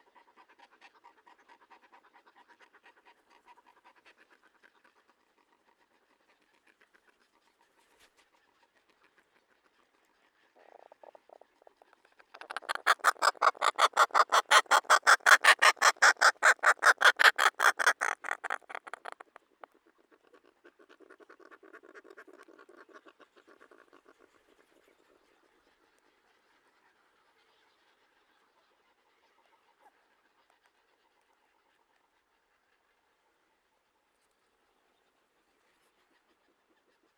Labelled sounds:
Antarctic Petrel (Thalassoica antarctica)